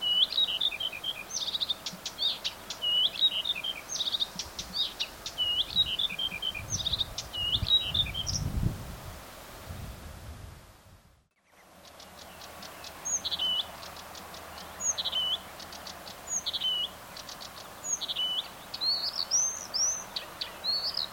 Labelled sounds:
Blyth's Reed Warbler (Acrocephalus dumetorum)
- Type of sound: song